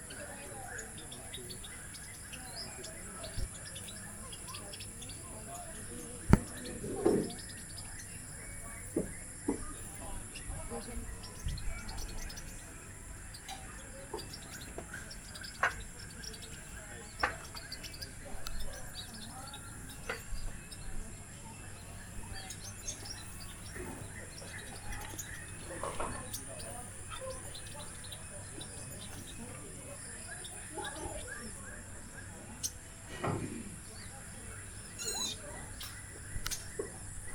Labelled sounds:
Copper-throated Sunbird (Leptocoma calcostetha)
- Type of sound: call
- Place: Sepilok Forest Edge Resort, Sepilok, Sabah, Borneo, Malaysia
- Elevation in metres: 50
- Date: 2018-10-23 16:30